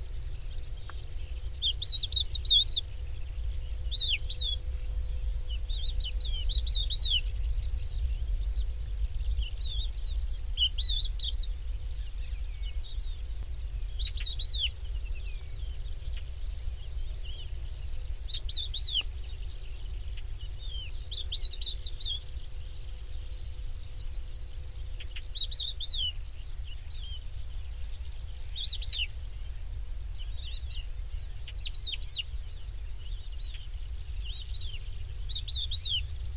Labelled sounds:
Crested Lark (Galerida cristata)